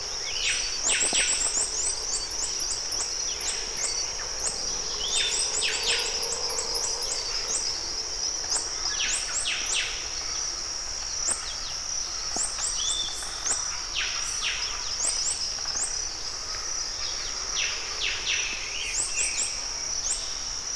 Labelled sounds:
Rufous-breasted Hermit (Glaucis hirsutus)
- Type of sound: song
- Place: La Mision Limestone hills, Falcon, Venezuela
- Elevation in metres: 50
- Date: 1997-02-01 07:00
- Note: ID certainty 100%. (Archiv. tape 52 side A track 28 seq. C)